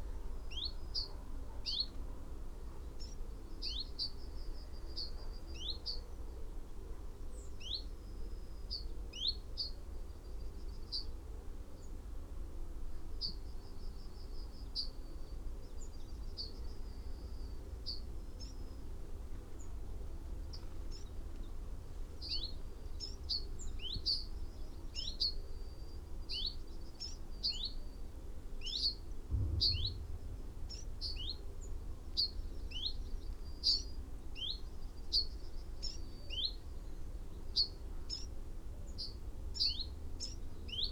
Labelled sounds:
Common Chiffchaff (Phylloscopus collybita)